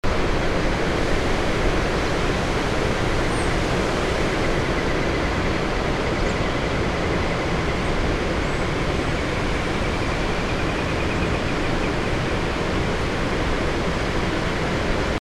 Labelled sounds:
Tyrannine Woodcreeper (Dendrocincla tyrannina)
- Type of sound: song
- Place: Peru Bosque protector Pagaibamba, Chotas, Cajamarca, Peru
- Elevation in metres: 2800
- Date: 2008-08-16 6:34